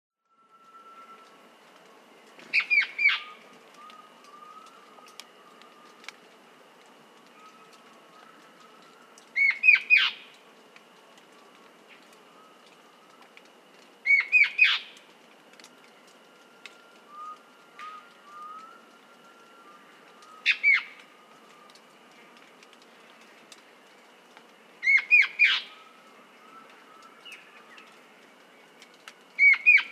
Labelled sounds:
Rondonia Warbling Antbird (Hypocnemis ochrogyna)
- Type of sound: song
- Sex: male
- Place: Estrada da Mineradora Sinop, Mato Grosso, Brazil
- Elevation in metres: 320
- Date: 2016-07-31 18:00